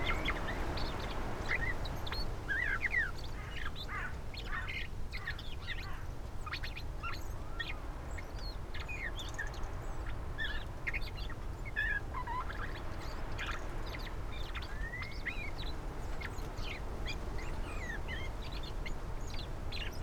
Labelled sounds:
Common Blackbird (Turdus merula)
- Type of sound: subsong